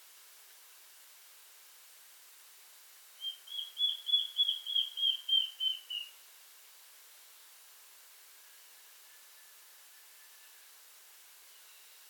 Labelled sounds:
Black-faced Antbird (Myrmoborus myotherinus)
- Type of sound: song